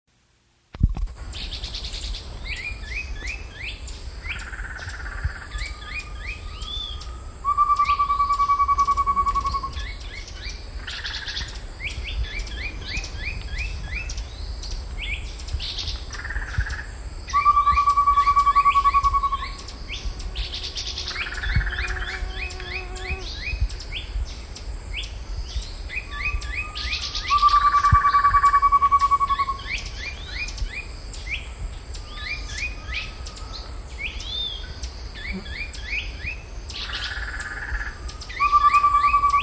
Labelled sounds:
Amazonian Pygmy Owl (Glaucidium hardyi)
- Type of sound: song
- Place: Peru Manu Wildlife Centre, Madre de Dios, Peru
- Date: 2000-07-03 12:57